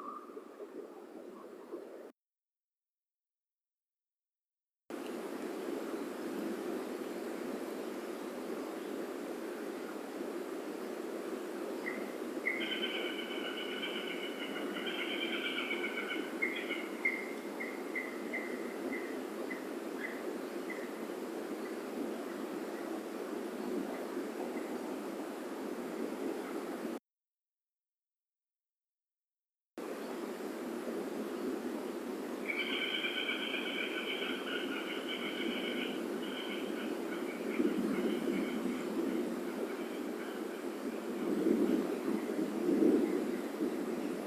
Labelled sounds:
Grey-headed Woodpecker (Picus canus)